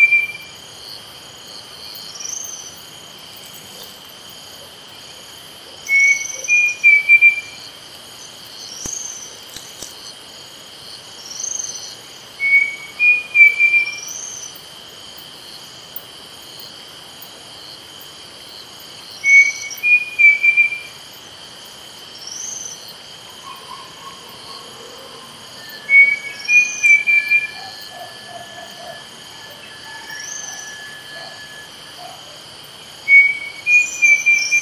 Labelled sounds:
Pavonine Cuckoo (Dromococcyx pavoninus)
- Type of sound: song